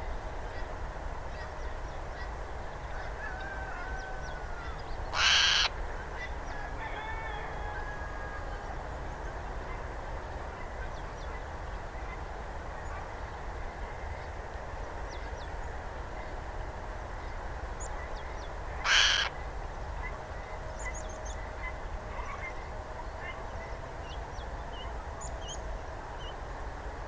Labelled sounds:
Black-winged Kite (Elanus caeruleus)